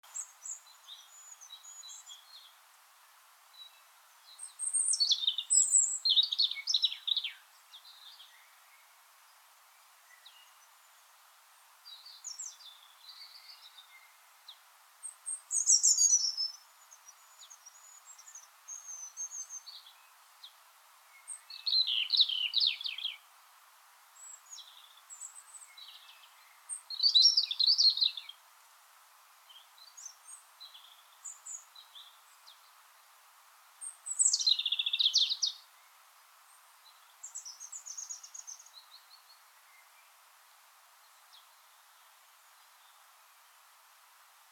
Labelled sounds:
European Robin (Erithacus rubecula)
- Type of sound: song
- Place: augsburg-siebentischwald-ehem. behringer hof, Germany
- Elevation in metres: 500
- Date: 2017-03-28 17:00